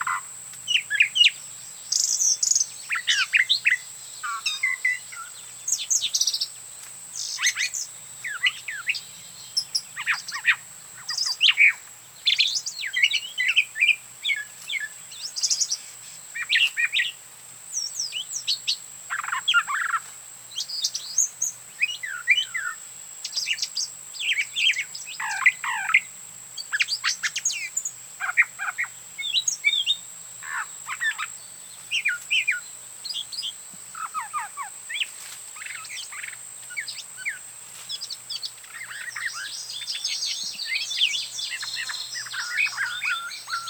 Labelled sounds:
Brown Thrasher (Toxostoma rufum)
- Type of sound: song